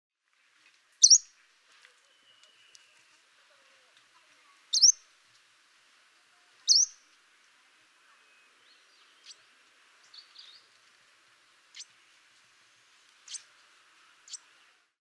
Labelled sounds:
Sichuan Leaf Warbler (Phylloscopus forresti)
- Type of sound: call
- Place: Shilong - Cherrapunjee rd, Meghalaya, India
- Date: 2018-03-27 10:00
- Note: ID certainty 80%. Presumably this species, considering call variation in China